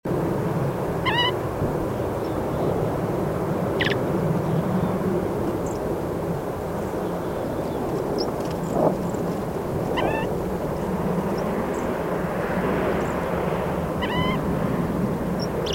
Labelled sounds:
Green-tailed Towhee (Pipilo chlorurus)
- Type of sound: song
- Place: Blue Ridge Road, Los Angeles County, California, United States
- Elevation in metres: 2300
- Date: 2015-04-12 11:12
- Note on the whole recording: Recorded in montane chaparral in moderately windy conditions. Equipment: Olympus LS-10, Sennheiser ME62 microphone, and a Telinga 22 inch dish. Modifications to the file: cropped